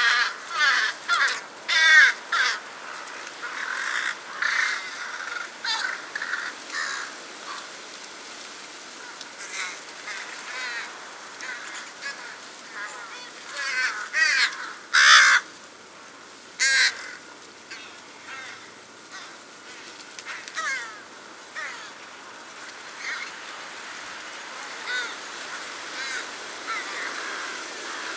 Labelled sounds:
American Crow (Corvus brachyrhynchos)
- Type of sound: call